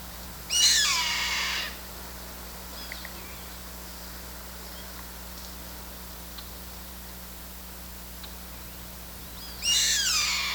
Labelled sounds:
Yellow-headed Caracara (Milvago chimachima)
- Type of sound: song